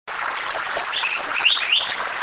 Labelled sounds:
Helmeted Manakin (Antilophia galeata)
- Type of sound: song
- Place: Guarani de Goiás, Guarani de Goiás, Goiás, Brazil
- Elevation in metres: 605
- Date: 2014-08-20 17:00
- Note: Road near Terra Ronca cave entrance and Lapa stream